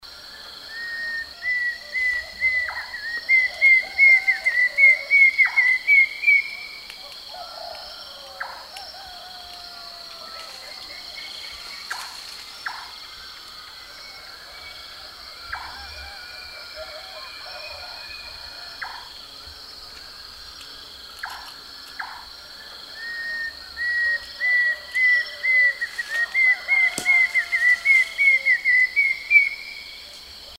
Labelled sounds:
Plaintive Cuckoo (Cacomantis merulinus)
- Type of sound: song
- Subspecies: querulus
- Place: Samarn Bird Camp, Phetchaburi, Thailand
- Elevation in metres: 250
- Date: 2012-01-25
- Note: A second one responds in the background